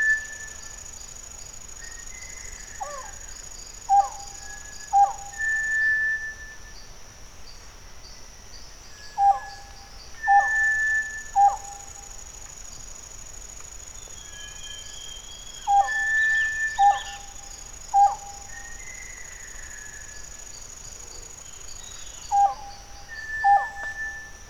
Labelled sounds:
Amazonian Antpitta (Hylopezus berlepschi)
- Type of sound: song